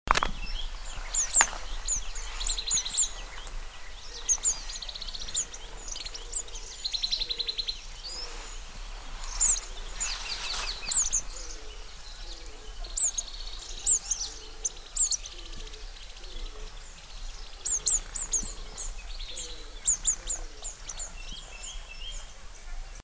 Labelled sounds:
Black-crowned Waxbill (Estrilda nonnula)
- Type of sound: call
- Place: Burera, North, Rwanda
- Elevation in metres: 2300
- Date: 2013-11-10 06:19
- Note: A flock of eight very nearby, in weeds on the ground, to make high-pitched contact calls recordable. Same flock as in XC155055